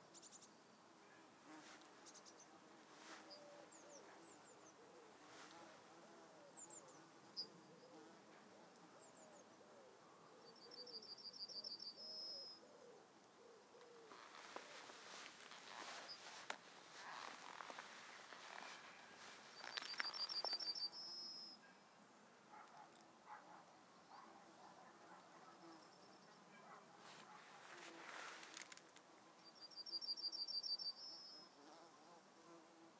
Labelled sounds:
Yellowhammer (Emberiza citrinella)